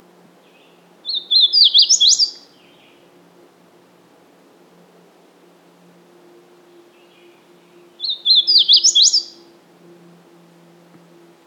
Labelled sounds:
Hooded Warbler (Setophaga citrina)
- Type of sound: song
- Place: Stokes State Forest, Sandyston, Sussex County, New Jersey, United States
- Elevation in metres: 250
- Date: 2010-05-13